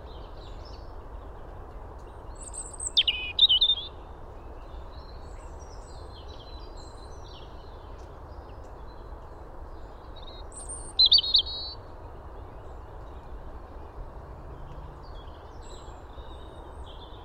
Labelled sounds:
European Robin (Erithacus rubecula)
- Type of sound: song